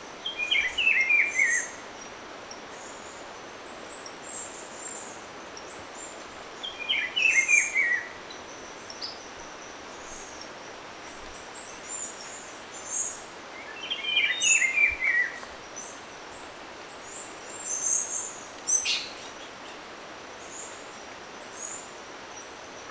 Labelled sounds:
Black-billed Peppershrike (Cyclarhis nigrirostris)
- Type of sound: song